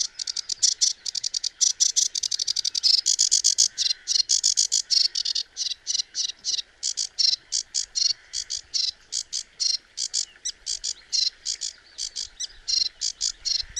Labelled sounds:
Sedge Warbler (Acrocephalus schoenobaenus)
- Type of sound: song